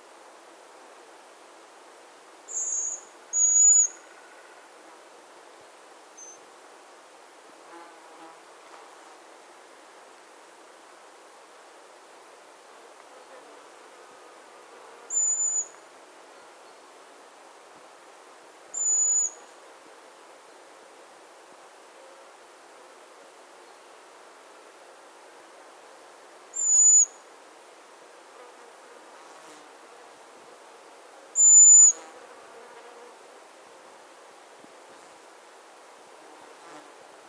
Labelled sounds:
Eurasian Pygmy Owl (Glaucidium passerinum)
- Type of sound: call